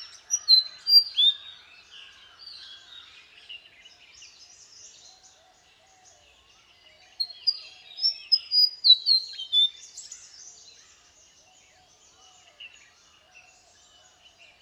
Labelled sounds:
White-throated Fantail (Rhipidura albicollis)
- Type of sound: song